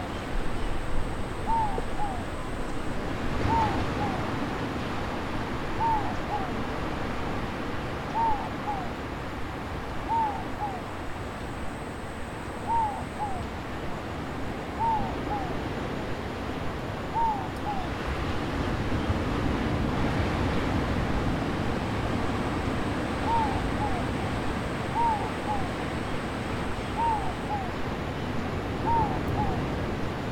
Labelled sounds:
Inca Dove (Columbina inca)
- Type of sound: song